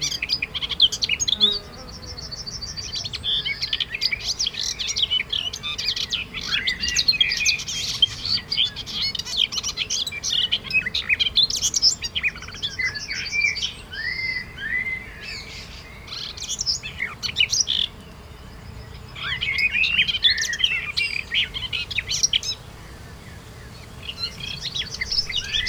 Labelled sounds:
Garden Warbler (Sylvia borin)